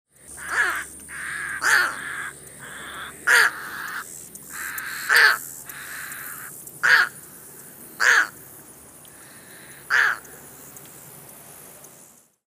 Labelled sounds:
Little Blue Heron (Egretta caerulea)
- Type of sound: flight call
- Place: River Lakes Conservation Area near Viera, Brevard Co, Florida, United States
- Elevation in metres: 0
- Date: 2018-08-03 10:26